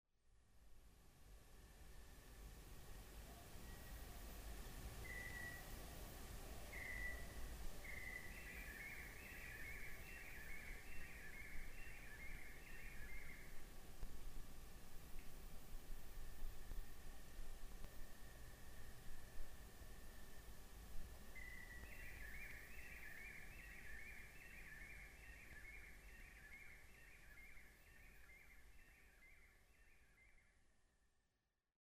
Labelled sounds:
Singing Quail (Dactylortyx thoracicus)
- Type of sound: call, song
- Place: Cerro del Huitepec, San Cristobal de las Casas, Chiapas, Mexico
- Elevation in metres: 2600
- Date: 2010-01-20